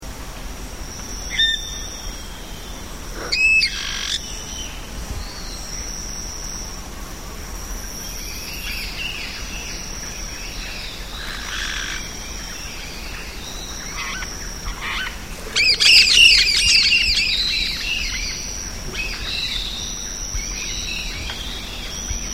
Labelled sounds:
White-bellied Parrot (Pionites leucogaster)
- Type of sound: call
- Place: Km 6 on road to Warnes, Riberalta, Beni, Bolivia
- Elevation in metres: 135
- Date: 1994-03-28 9:00
- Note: A party of four. Flew away at the end after another party passed by